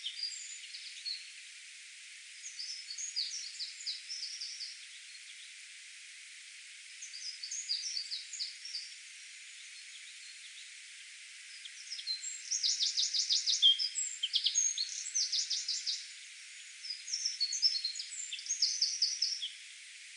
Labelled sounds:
Eurasian Wren (Troglodytes troglodytes)
- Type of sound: song